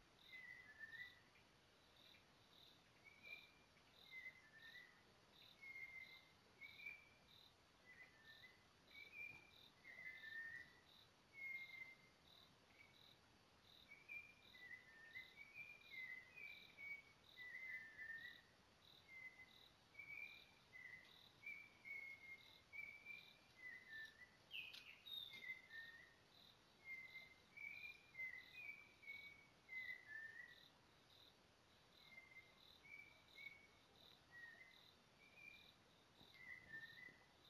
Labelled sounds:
Yellow-backed Oriole (Icterus chrysater)
- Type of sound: song